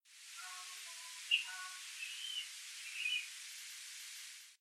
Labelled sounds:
Water Rail (Rallus aquaticus)
- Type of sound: flight call, nocturnal flight call
- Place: Fontvieille, Bouches-du-Rhône, Provence-Alpes-Côte d'Azur, France
- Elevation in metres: 20
- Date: 2019-05-21 23:30